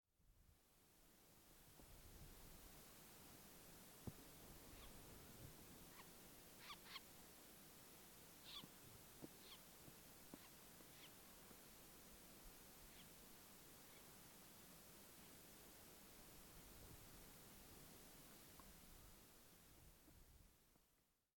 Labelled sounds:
Common Snipe (Gallinago gallinago)
- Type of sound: flight call, nocturnal flight call
- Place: Rùm, Highland Council, Scotland, United Kingdom
- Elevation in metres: 10
- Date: 2023-03-25 05:24